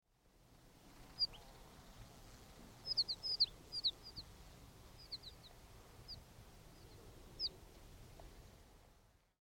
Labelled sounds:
Horned Lark (Eremophila alpestris)
- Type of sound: call
- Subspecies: brandti
- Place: Mankhan, Khovd, Mongolia
- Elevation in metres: 1300
- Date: 2022-09-01 06:00